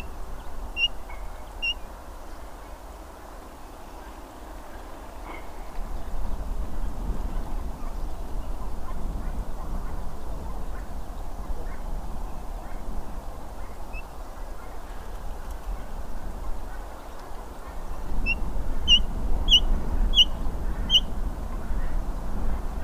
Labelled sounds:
Black-winged Kite (Elanus caeruleus)